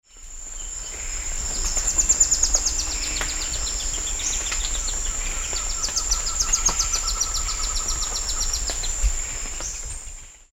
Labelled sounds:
Checker-throated Stipplethroat (Epinecrophylla fulviventris)
- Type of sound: begging call, begging calls (?)
- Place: Esmeraldas: Agua Blanca, Río Chimbagal, Ecuador
- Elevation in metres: 100
- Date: 2001-05-22